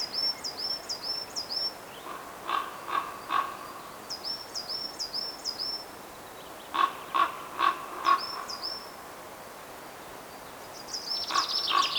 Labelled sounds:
Northern Raven (Corvus corax)